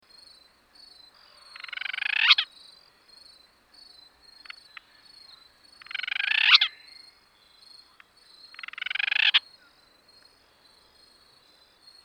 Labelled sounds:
White-throated Flycatcher (Empidonax albigularis)
- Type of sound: song
- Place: Lankaster Gardens, Cartago, Costa Rica
- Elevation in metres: 1400
- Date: 2013-03-05 05:10
- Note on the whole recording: natural vocalization; song in the pre-dawn from a bird in an area of tall grass mixed with a few small shrubs, surrounded by agricultural land. It appears that this species doesn't have a true dawn song as in many (but not all) empids